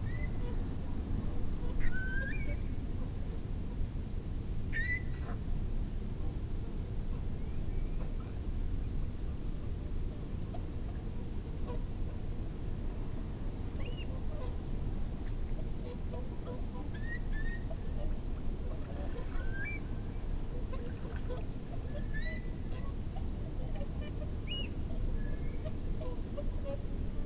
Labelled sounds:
Whooper Swan (Cygnus cygnus)